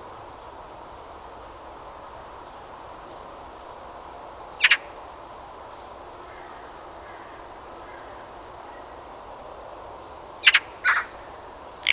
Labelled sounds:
Eurasian Magpie (Pica pica)